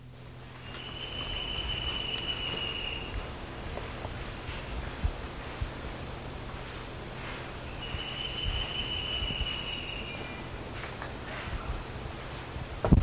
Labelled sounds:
Western Fire-eye (Pyriglena maura)
- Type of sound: song
- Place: Camp 1 Mirador, Volcan Sumaco, Provincia de Napo, Ecuador
- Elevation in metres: 1600
- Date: 2003-11-14 08:00